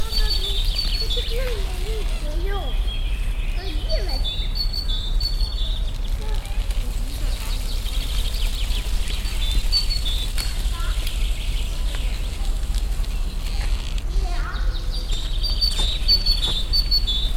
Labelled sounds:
Great Tit (Parus major)
- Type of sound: song
- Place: Palangos miesto savivaldybė (near Palanga), Palangos miesto savivaldybė, Klaipėda County, Lithuania
- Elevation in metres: 10
- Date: 2014-06-04 14:26